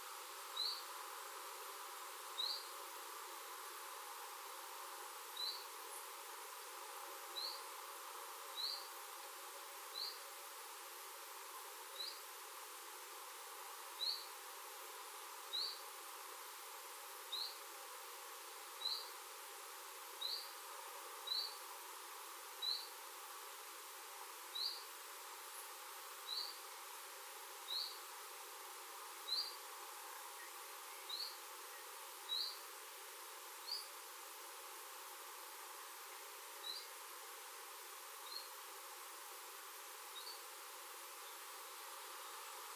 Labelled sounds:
Common Chiffchaff (Phylloscopus collybita)
- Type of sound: call